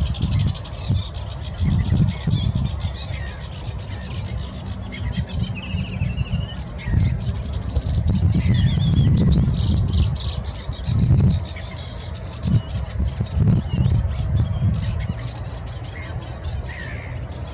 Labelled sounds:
Sedge Warbler (Acrocephalus schoenobaenus)
- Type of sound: song